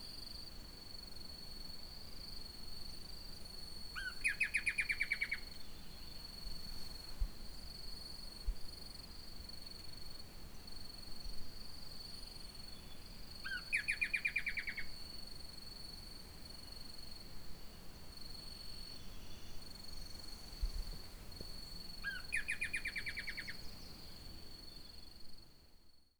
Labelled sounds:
Blackish Antbird (Cercomacroides nigrescens)